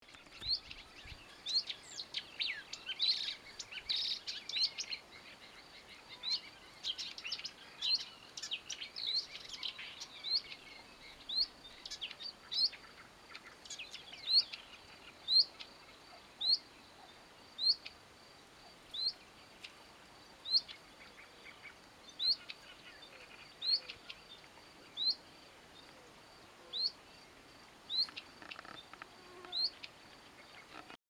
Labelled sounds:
Bluethroat (Luscinia svecica)
- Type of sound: call
- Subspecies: cyanecula
- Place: Toky, Pidvolochys'kyi district, Ternopil's'ka oblast, Ukraine
- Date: 2018-05-27 19:57